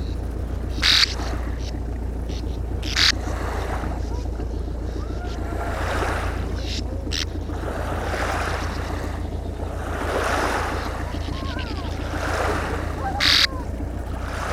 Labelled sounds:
Sand Martin (Riparia riparia)